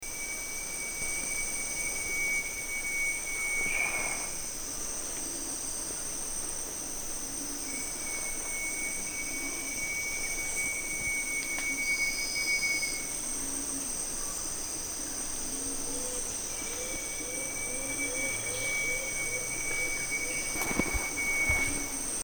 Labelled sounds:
Blue Jewel-babbler (Ptilorrhoa caerulescens)
- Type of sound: song
- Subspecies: neumanni
- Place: Nimbokrang, Papua, Indonesia
- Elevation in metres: 70
- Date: 2014-07-28 11:25